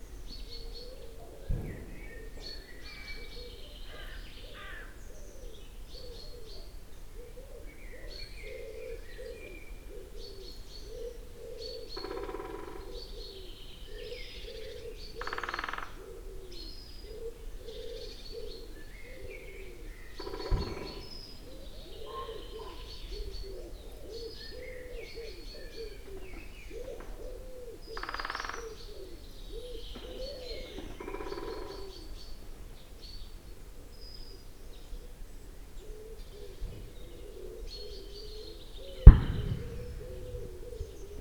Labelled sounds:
Great Spotted Woodpecker (Dendrocopos major)
- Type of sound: drumming